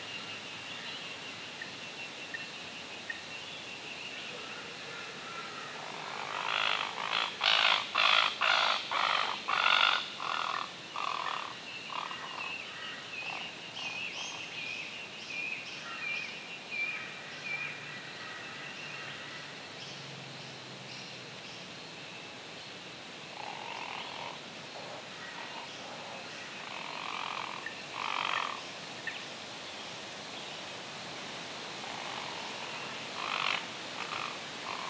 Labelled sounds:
Channel-billed Cuckoo (Scythrops novaehollandiae)
- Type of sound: call
- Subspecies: novaehollandiae
- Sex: male
- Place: North Maleny, Sunshine Coast Regional, Queensland, Australia
- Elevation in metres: 220
- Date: 2017-11-20 17:30
- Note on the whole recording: Male with female. Pair mated after this event